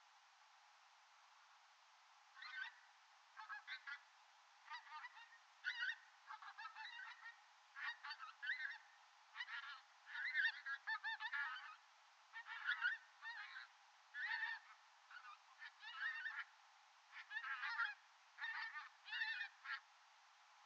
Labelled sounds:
Pink-footed Goose (Anser brachyrhynchus)
- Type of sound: nocturnal flight call